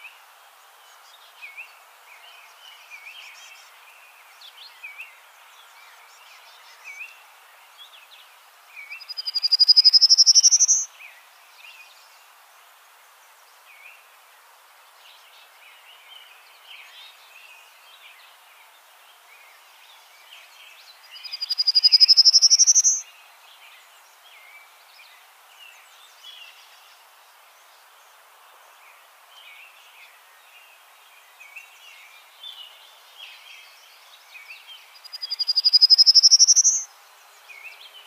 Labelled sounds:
Prairie Warbler (Setophaga discolor)
- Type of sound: song